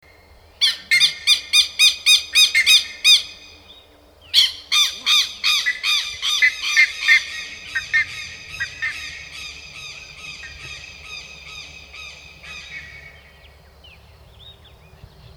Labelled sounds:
Southern Lapwing (Vanellus chilensis)
- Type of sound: call
- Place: Monte Alegre, Telêmaco Borba, Paraná, Brazil
- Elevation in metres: 850
- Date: 2016-08-16 16:00
- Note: FCF2008 - Fonoteca Casa da Floresta